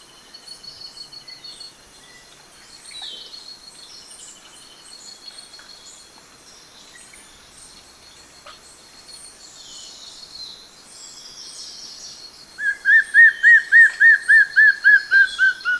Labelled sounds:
White-streaked Antvireo (Dysithamnus leucostictus)
- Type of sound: song